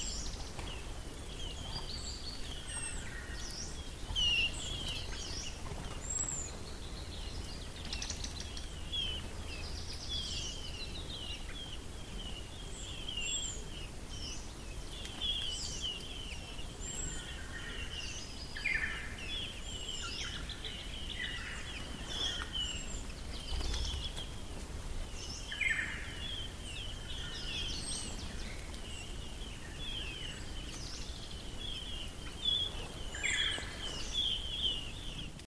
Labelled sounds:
Ethiopian Oriole (Oriolus monacha)
- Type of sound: song